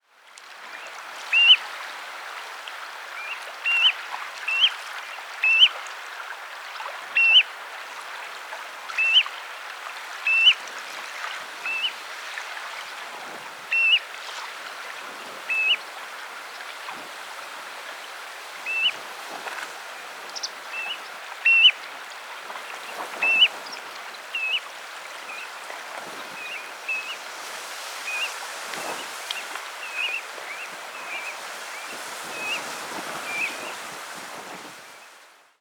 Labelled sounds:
Common Ringed Plover (Charadrius hiaticula)
- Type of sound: call
- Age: adult
- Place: Kallvik, Helsinki, Uusimaa, Finland
- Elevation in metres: 0
- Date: 2021-08-26 10:30
- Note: Two migrating birds calling at a beach. Windy conditions